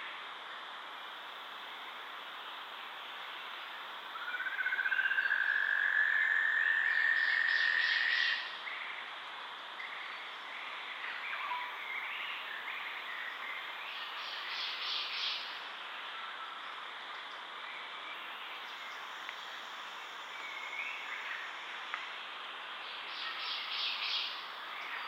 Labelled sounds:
Scaly-throated Honeyguide (Indicator variegatus)
- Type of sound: song